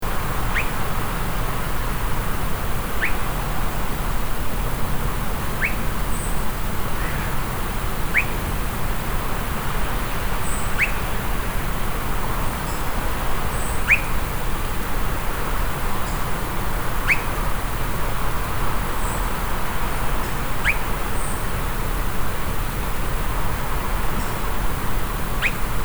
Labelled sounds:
Swainson's Thrush (Catharus ustulatus)
- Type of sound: call
- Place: UBC campus, north shore, Vancouver, BC, Canada
- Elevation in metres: 50
- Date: 2009-07-29 5:30
- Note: hopping through the undergrowith inside the patch of forest on the coastline